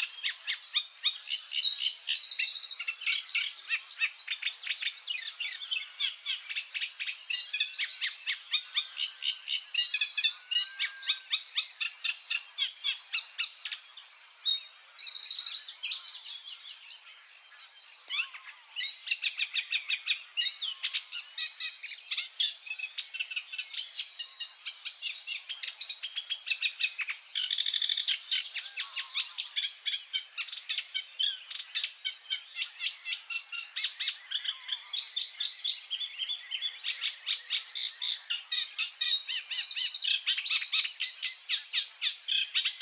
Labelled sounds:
Eurasian Reed Warbler (Acrocephalus scirpaceus)
- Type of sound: song